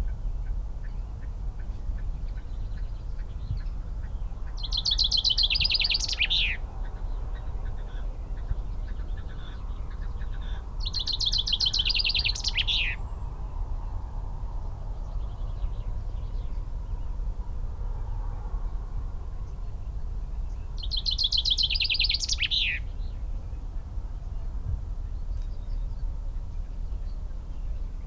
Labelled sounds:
Common Chaffinch (Fringilla coelebs)